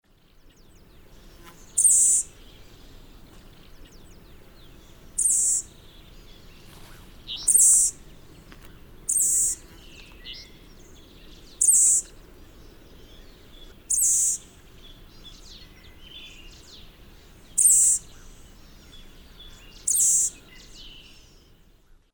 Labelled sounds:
Crimson-breasted Finch (Rhodospingus cruentus)
- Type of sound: song
- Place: Guayas: "Ecuasal", near Salinas, Santa Elena Peninsula, Ecuador
- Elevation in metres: 10